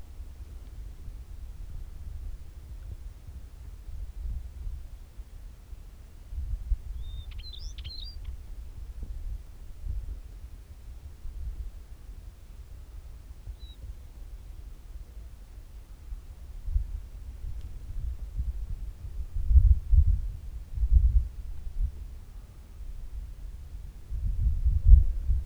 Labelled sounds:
African Stonechat (Saxicola torquatus)
- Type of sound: call
- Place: Vaalkraal, Reddersburg, Free State, South Africa
- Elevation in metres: 1500
- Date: 2023-09-09 07:30